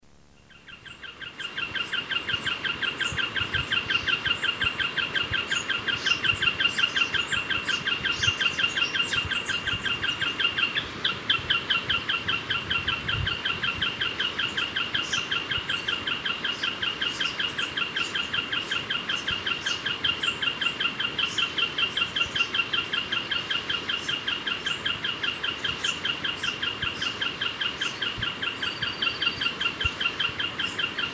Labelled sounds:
El Oro Tapaculo (Scytalopus robbinsi)
- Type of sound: male fast song
- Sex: male
- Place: Guayas: above Naranjal on Molleturo road, Ecuador
- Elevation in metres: 890
- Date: 1990-09-27
- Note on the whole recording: Collected (ZMUC 80101). Original tape VIIB 351-419, 419-429. After pb, then after further pb